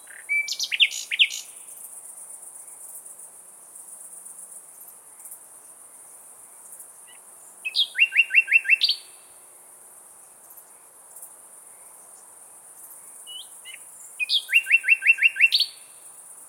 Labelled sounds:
Common Nightingale (Luscinia megarhynchos)
- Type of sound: song